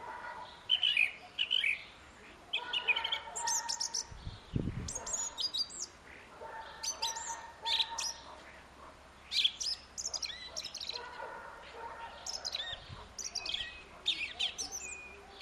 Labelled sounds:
Song Thrush (Turdus philomelos)
- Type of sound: song